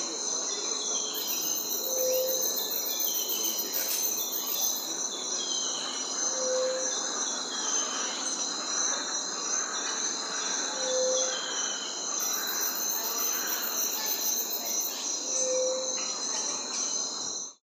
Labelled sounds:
Grey-fronted Dove (Leptotila rufaxilla)
- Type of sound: song